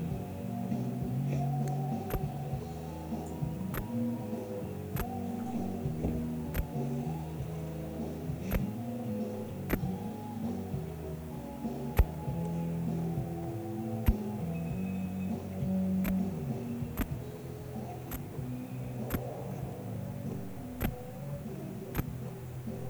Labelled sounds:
Poecilimon inflatus
- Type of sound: calling song